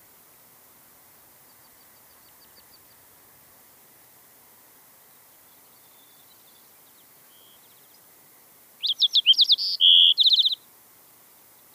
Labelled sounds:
White-crowned Sparrow (Zonotrichia leucophrys)